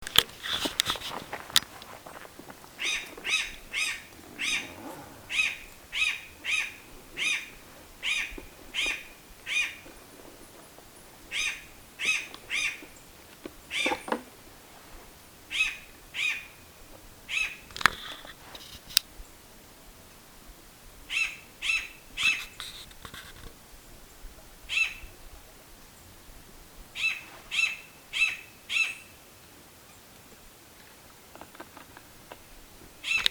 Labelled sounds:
Northern Mountain Cacique (Cacicus leucoramphus)
- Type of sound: song
- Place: Ventanas Jardín Antioquia, Colombia
- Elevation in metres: 2600
- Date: 2015-12-22 16:30